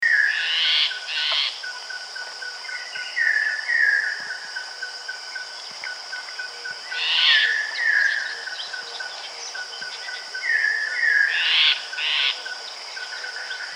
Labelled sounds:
Sabine's Puffback (Dryoscopus sabini)
- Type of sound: call
- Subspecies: sabini
- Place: Kakum NP (walkway), Ghana
- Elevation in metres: 220
- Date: 2016-04-06